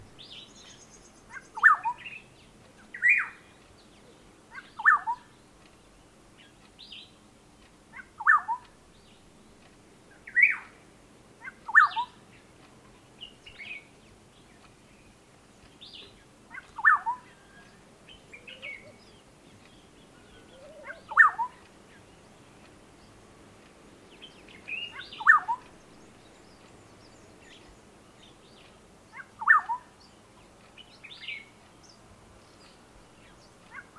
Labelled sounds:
Black-headed Oriole (Oriolus larvatus)
- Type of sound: call
- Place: Grahamstown, Western District, Eastern Cape, South Africa
- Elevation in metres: 320
- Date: 2014-10-15 06:00
- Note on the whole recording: No modifications. Bird in a tall tree early in the morning